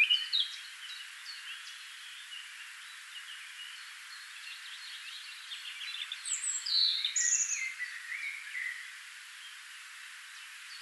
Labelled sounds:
European Robin (Erithacus rubecula)
- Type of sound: song